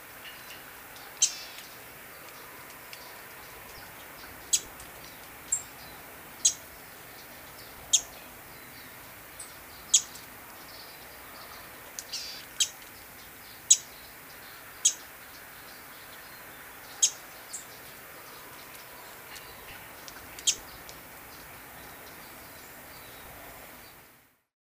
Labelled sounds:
Wilson's Warbler (Cardellina pusilla)
- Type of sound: call